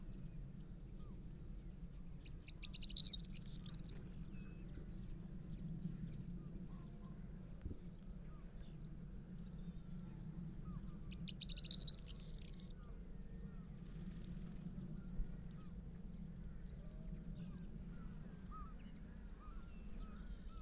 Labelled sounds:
Corn Bunting (Emberiza calandra)
- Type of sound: song
- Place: Ryedale District (near West Heslerton), North Yorkshire, England, United Kingdom
- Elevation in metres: 160
- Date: 2017-04-17 07:40
- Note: Corn bunting song ... call ... not filtered ... parabolic ... background noise